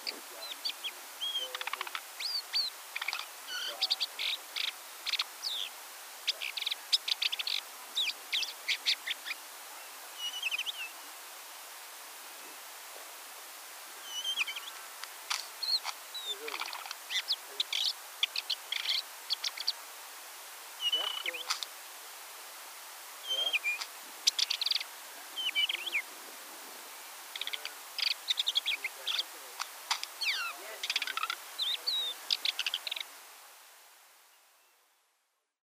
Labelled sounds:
Desert Wheatear (Oenanthe deserti)
- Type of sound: subsong